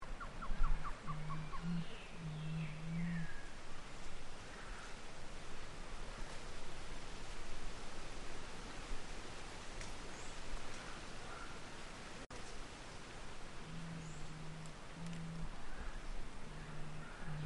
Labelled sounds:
Bare-faced Curassow (Crax fasciolata)
- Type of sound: song
- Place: Pantanal Wildlife Center, MT, Brazil
- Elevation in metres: 110
- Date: 2011-08-31 08:26
- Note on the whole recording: Some wind noise. Bird perched in tree, about 7m up and 10m away. Habitat is tropical deciduous forest